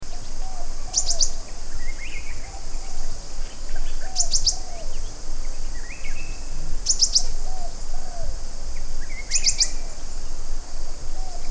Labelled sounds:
Van Hasselt's Sunbird (Leptocoma brasiliana)
- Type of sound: calls male
- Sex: male
- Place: Seima Biodiversity Conservation Area - trails behind HQ, Cambodia
- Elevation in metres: 140
- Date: 2012-04-16 16:30
- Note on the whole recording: At least two birds (male and female?) near edge of forest. (Male also giving a scratchy song)